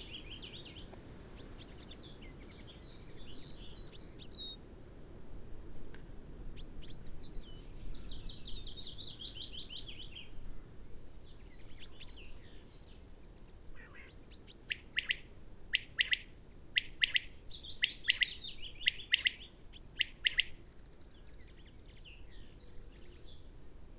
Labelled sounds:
Common Quail (Coturnix coturnix)
- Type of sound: call